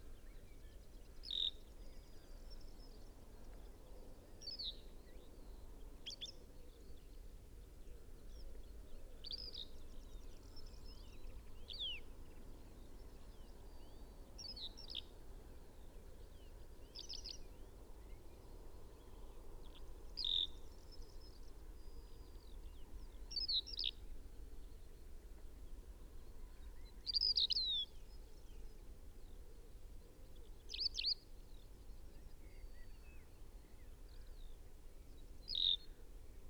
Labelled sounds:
Eurasian Skylark (Alauda arvensis)